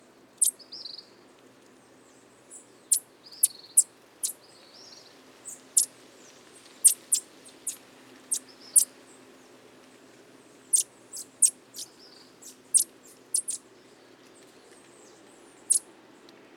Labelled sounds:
Bananaquit (Coereba flaveola)
- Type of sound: call
- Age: adult
- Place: Castries, St Lucia
- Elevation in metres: 20
- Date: 1998-03-03 10:00
- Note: close-up calls next to nest